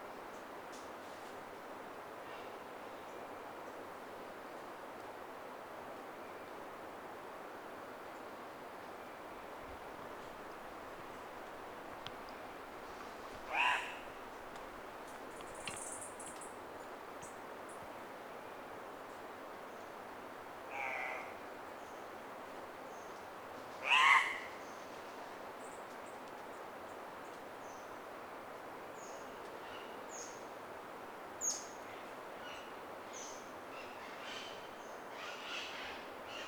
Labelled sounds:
Andean Cock-of-the-rock (Rupicola peruvianus)
- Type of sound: song